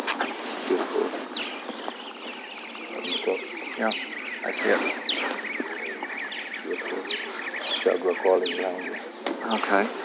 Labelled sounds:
Brown-crowned Tchagra (Tchagra australis)
- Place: Kwa Kuchinia, Babati Rural, Manyara Region, Tanzania
- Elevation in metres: 1100
- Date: 2023-04-25 07:00